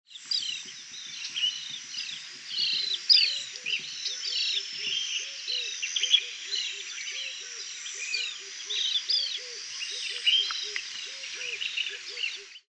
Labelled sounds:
Little Bee-eater (Merops pusillus)